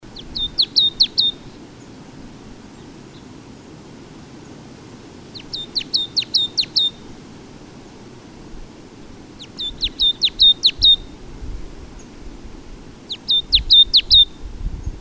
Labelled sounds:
Coal Tit (Periparus ater)
- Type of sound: song
- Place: Near Pangot, Uttarakhand, India
- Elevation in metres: 2100
- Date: 2012-12-18 07:30